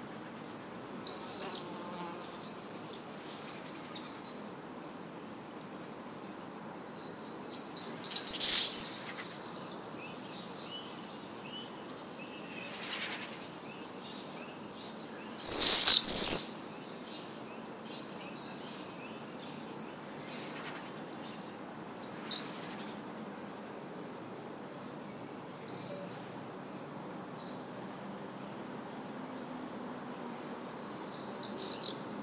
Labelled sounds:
Common Swift (Apus apus)
- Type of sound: call